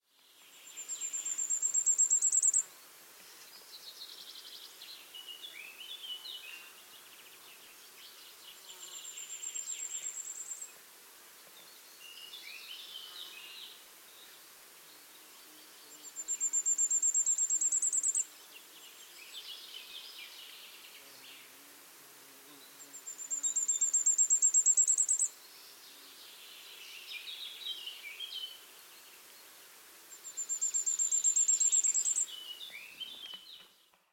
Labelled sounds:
Common Firecrest (Regulus ignicapilla)
- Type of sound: song
- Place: Chartreuse mountains, France
- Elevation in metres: 1540
- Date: 2004-03-07 10:00